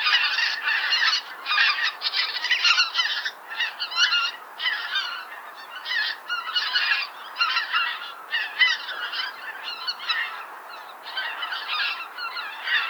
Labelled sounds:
Greater White-fronted Goose (Anser albifrons)
- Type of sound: flight call